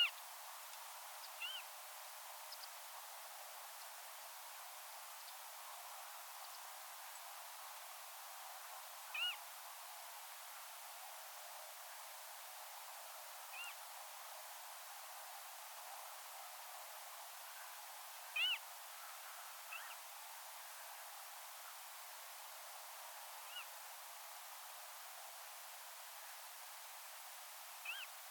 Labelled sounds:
Western Marsh Harrier (Circus aeruginosus)
- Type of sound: flight call